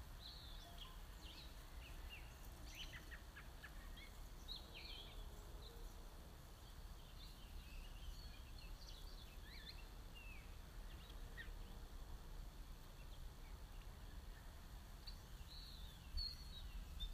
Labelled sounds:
Grey Catbird (Dumetella carolinensis)
- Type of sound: song